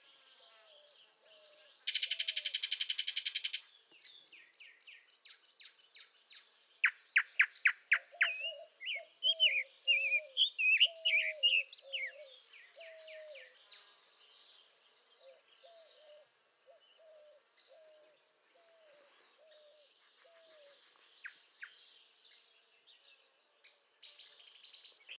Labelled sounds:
Yellow-breasted Chat (Icteria virens)
- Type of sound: song